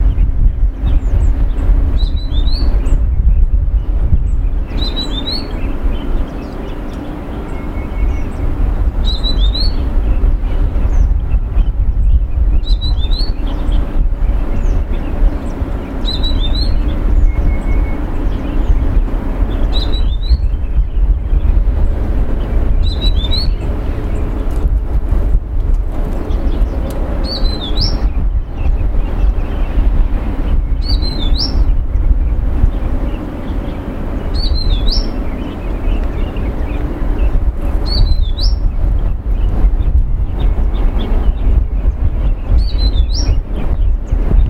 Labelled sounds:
Grey-headed Canary-flycatcher (Culicicapa ceylonensis)
- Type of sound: song
- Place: Guanyin District, Taoyuan City, Taiwan
- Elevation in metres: 10
- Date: 2023-04-15 17:35